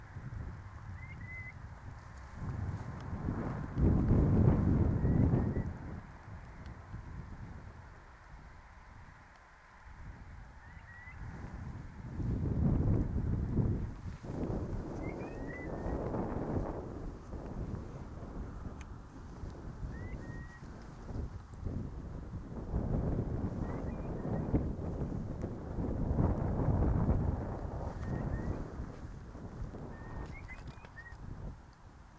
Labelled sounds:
Eurasian Curlew (Numenius arquata)
- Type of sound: flight call
- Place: Hochfläche östlich Hochdorf an der Enz bei Ludwigsburg, Baden-Württemberg, Germany
- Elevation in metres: 340
- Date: 2017-08-20 10:30
- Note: 3 birds migrating south